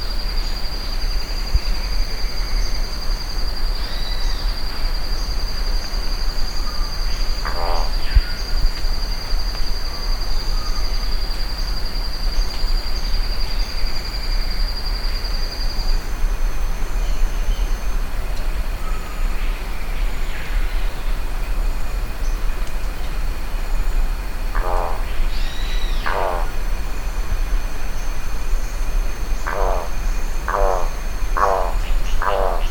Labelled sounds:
Golden-collared Toucanet (Selenidera reinwardtii)
- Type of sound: song?